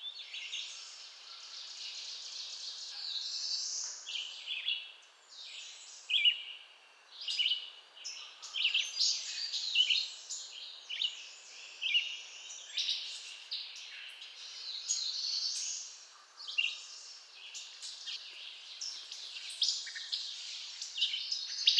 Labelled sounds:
White-eyed Vireo (Vireo griseus)
- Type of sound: song